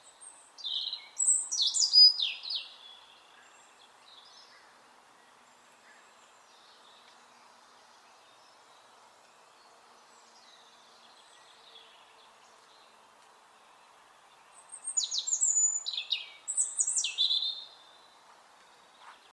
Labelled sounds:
European Robin (Erithacus rubecula)
- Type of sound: song